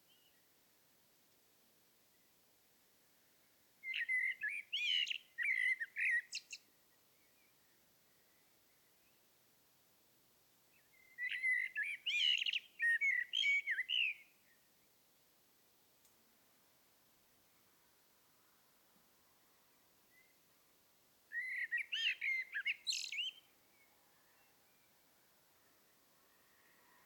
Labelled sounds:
Common Blackbird (Turdus merula)
- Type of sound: song